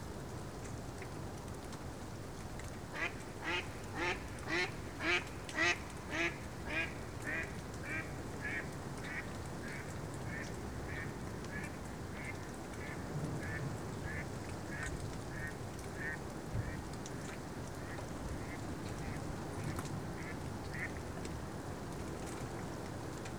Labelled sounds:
Mallard (Anas platyrhynchos)
- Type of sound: call, flight call, nocturnal flight call
- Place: Arrondissement de la Rochelle (near Saint-Xandre), Charente-Maritime, Nouvelle-Aquitaine, France
- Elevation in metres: 20
- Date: 2024-02-23 20:59